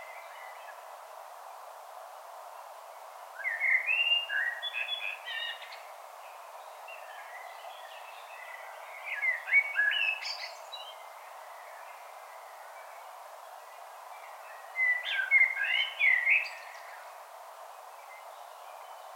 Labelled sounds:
Common Blackbird (Turdus merula)
- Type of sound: song